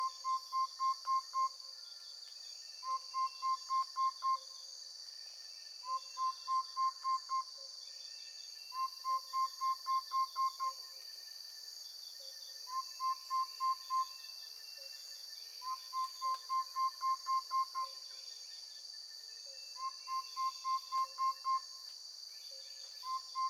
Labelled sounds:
White-spotted Flufftail (Sarothrura pulchra)
- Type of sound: song
- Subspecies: centralis
- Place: Mainaro, Kibale National Park, Kamwenge, Western Region, Uganda
- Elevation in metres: 1200
- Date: 2013-03-18 09:00
- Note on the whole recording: Male singing in response to whistled imitation of song. Female comes in at the end with the two birds duetting very excitedly (starts at about 2:07)